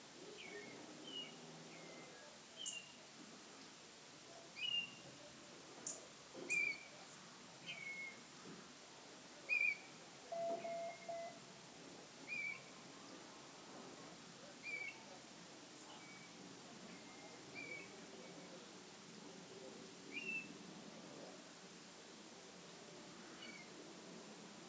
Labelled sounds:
European Golden Plover (Pluvialis apricaria)
- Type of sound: call, flight call, song
- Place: Knott End-on-Sea, Fylde, Lancashire, England, United Kingdom
- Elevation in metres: 0
- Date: 2017-09-25 17:47